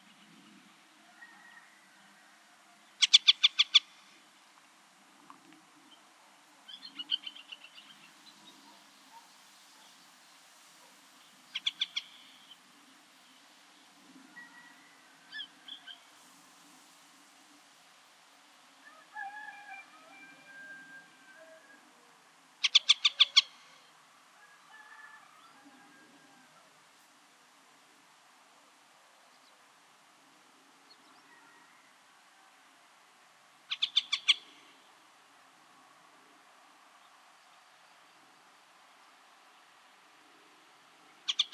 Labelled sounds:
Montagu's Harrier (Circus pygargus)
- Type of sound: alarm call